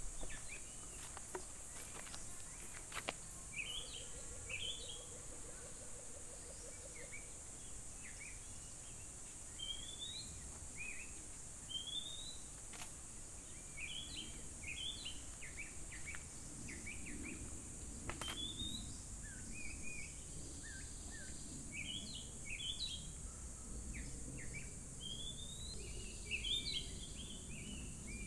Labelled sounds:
Philippine Magpie-Robin (Copsychus mindanensis)